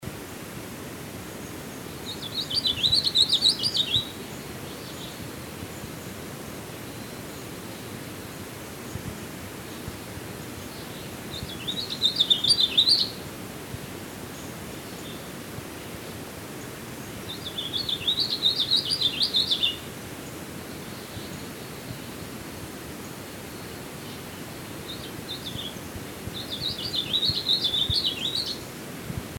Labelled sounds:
Brown-capped Vireo (Vireo leucophrys)
- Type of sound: song
- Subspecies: josephae
- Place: El Oro: Reserva Buenaventura 9 km WNW Piñas, Ecuador
- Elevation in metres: 900
- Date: 1990-09-26